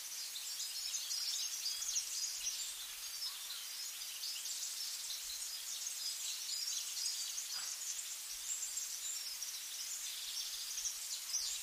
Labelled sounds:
European Serin (Serinus serinus)
- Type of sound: song